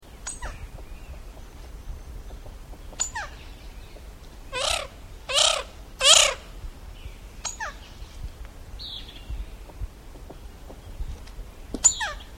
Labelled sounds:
Cream-backed Woodpecker (Campephilus leucopogon)
- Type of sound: alarm call, call
- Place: Río Achirales, Tariquia, Tarija, Bolivia
- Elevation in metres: 1730
- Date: 1992-10-04